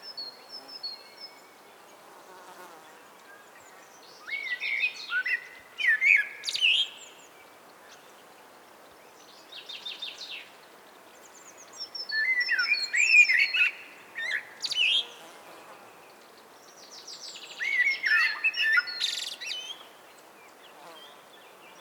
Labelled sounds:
Common Blackbird (Turdus merula)
- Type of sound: song